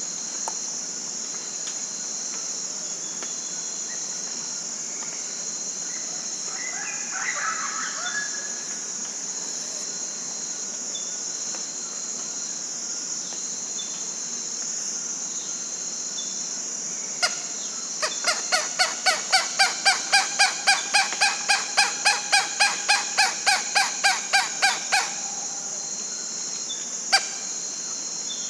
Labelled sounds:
Bicolored Hawk (Accipiter bicolor)
- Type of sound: call